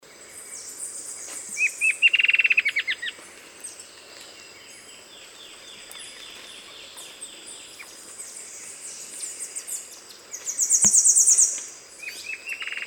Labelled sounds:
Rufous-margined Antwren (Herpsilochmus rufimarginatus)
- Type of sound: call, song
- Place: Paratí. Patrimônio, Brazil
- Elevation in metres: 50
- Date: 2003-11-10 08:27
- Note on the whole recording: humid forest - two birds, one well on mic, the other some distance away